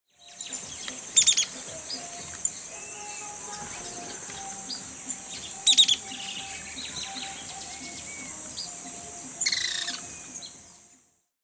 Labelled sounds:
Mouse-colored Tyrannulet (Phaeomyias murina)
- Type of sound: song
- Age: adult
- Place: Reserva Natural Cauquitá, Colombia
- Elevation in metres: 1100
- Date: 2022-12-28 09:30